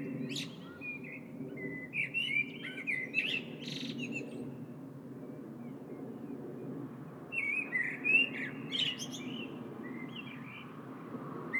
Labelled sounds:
Common Blackbird (Turdus merula)